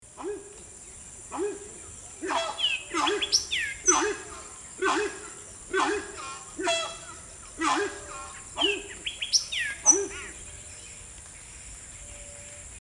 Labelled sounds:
Horned Screamer (Anhima cornuta)
- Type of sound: song
- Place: Hacienda Vuelta Larga, Venezuela
- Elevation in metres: 110
- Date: 2014-08-02 08:30
- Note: bird calling from a lower tree at the lake of Finca Vuelta Larga - after recording 3 birds flying off to the other side joining another group of adult birds